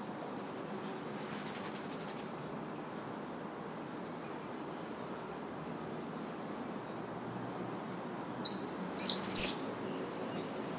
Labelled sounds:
Common Swift (Apus apus)
- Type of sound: call